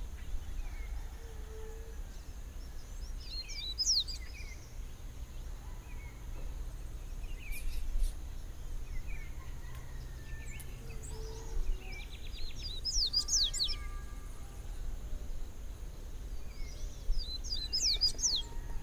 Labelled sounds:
Yellow-bellied Seedeater (Sporophila nigricollis)
- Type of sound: song